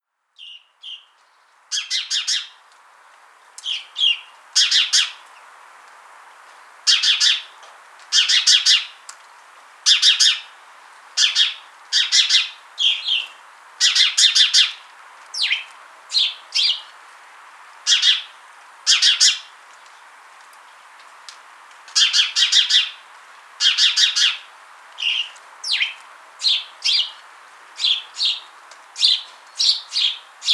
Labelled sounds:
House Sparrow (Passer domesticus)
- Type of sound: call
- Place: Arnhem, Arnhem, Gelderland, Netherlands
- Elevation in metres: 10
- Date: 2019-01-27 15:05